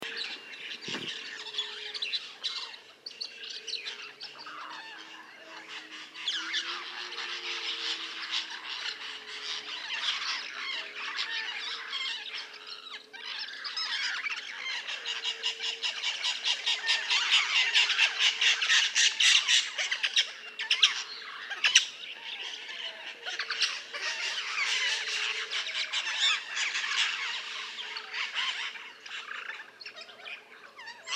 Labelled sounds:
White-fronted Amazon (Amazona albifrons)
- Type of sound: call
- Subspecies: saltuensis
- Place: Cañón Cieneguilla, Alamos, Sonora, MX, Mexico
- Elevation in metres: 500
- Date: 2019-07-25 06:56